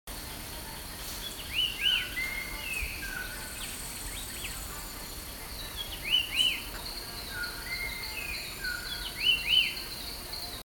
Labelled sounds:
Red-tailed Vanga (Calicalicus madagascariensis)
- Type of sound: song
- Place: Vohiparara Section, Ranomafana National Park, Madagascar
- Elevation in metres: 1100
- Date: 2021-01-13 07:10
- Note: Recorded with an iPhone 6s